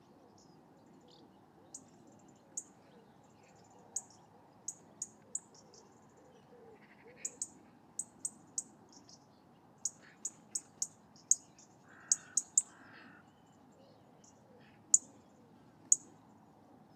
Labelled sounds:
European Robin (Erithacus rubecula)
- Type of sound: call, song
- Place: Ballymoney, Wexford, County Wexford, Ireland
- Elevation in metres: 40
- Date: 2022-08-25 09:00